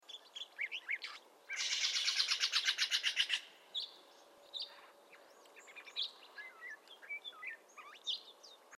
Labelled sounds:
Steller's Jay (Cyanocitta stelleri)
- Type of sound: call
- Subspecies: macrolopha
- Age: adult
- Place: Portal, Arizona, United States
- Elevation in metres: 1400
- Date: 2020-12-11 09:17
- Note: one call in flight; rare winter wanderer downslope; a.k.a. C. s. diademata